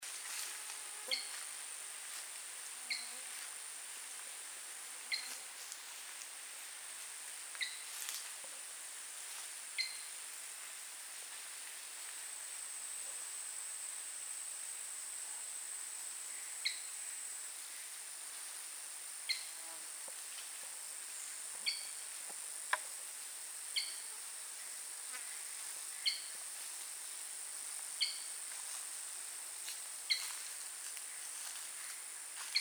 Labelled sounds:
White-bellied Tody-Tyrant (Hemitriccus griseipectus)
- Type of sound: call
- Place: Lago Valencia, Madre de Dios, Peru
- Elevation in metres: 200
- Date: 2013-12-05 11:30